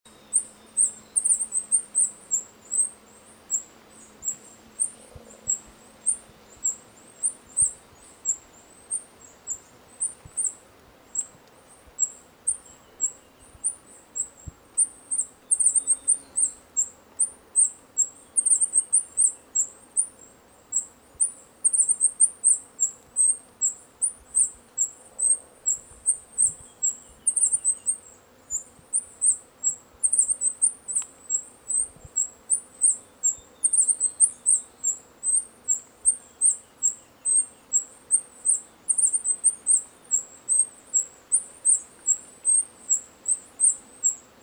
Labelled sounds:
Grey-chinned Hermit (Phaethornis griseogularis)
- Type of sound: song
- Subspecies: porcullae
- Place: El Caucho Biological Station, Tumbes, Peru
- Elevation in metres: 600
- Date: 2009-06-11 09:15
- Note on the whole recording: Song after playback from the same unseen bird as XC95766 from brush at edge of grassy clearing, probably 1-2m up